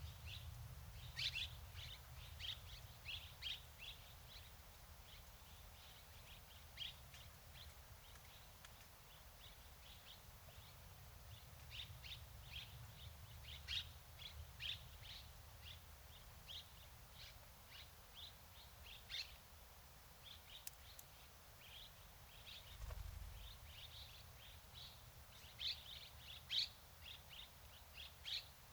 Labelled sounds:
Red-rumped Swallow (Cecropis daurica)
- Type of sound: flight call